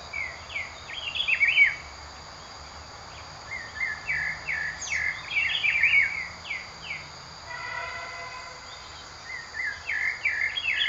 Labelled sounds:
Rufous-browed Peppershrike (Cyclarhis gujanensis)
- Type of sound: song